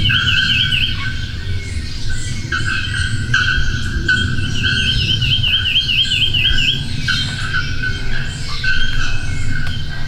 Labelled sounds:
Lemon-chested Greenlet (Hylophilus thoracicus)
- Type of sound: song